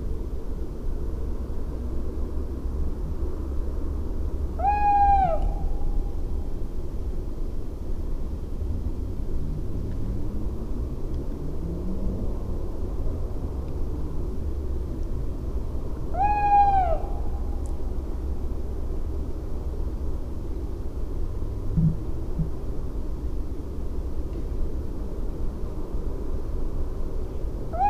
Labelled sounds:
Tawny Owl (Strix aluco)
- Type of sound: song